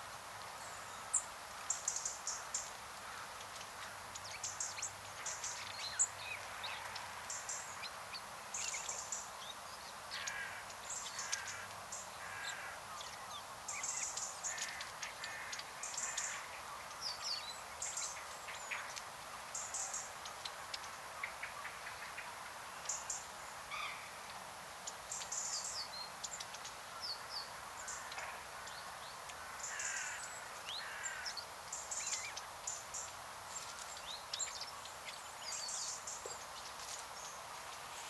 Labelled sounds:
Common Blackbird (Turdus merula)
- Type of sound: subsong